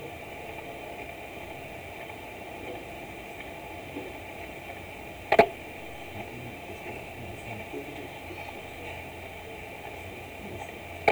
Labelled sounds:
Poecilimon martinae